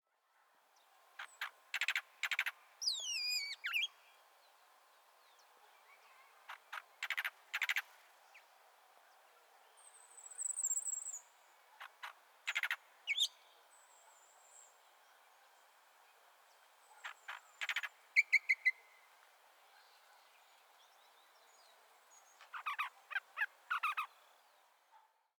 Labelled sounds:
Chilean Mockingbird (Mimus thenca)
- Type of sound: song
- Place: Parque Natural Kan-Kan, Chile
- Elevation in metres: 150
- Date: 2021-08-29 15:30